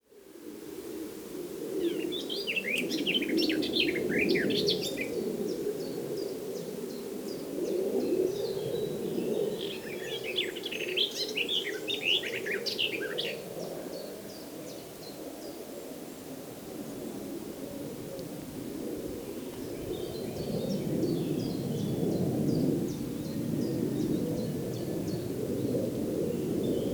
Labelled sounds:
Garden Warbler (Sylvia borin)
- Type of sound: song
- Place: King's Lynn and West Norfolk District (near Wolferton), Norfolk, England, United Kingdom
- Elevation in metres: 40
- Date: 2019-05-13 10:30